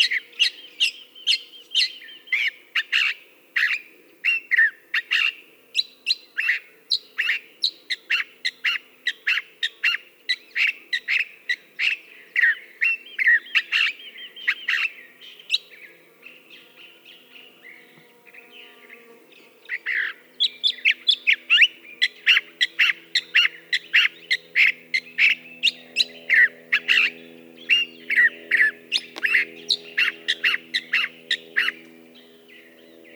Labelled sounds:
California Thrasher (Toxostoma redivivum)
- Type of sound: song